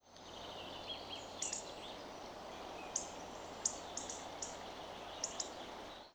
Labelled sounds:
Hawfinch (Coccothraustes coccothraustes)
- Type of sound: call
- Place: Baggböle, Umeå, Västerbottens län, Sweden
- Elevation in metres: 10
- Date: 2019-04-15 07:30